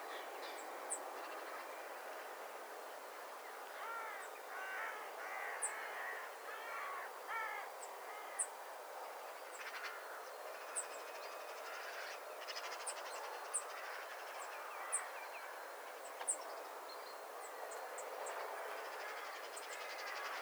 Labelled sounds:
Cirl Bunting (Emberiza cirlus)
- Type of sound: call
- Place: Kerlouan, France
- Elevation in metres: 10
- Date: 2023-11-24 17:00